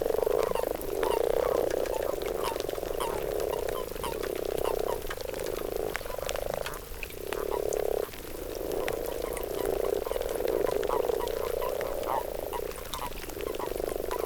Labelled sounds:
Common Frog (Rana temporaria)
- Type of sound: advertisement call